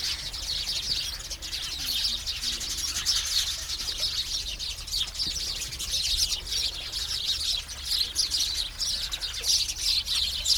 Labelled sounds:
House Sparrow (Passer domesticus)
- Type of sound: call